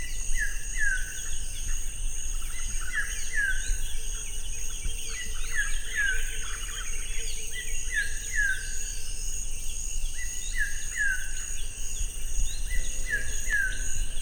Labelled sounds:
Olive Long-tailed Cuckoo (Cercococcyx olivinus)
- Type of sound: song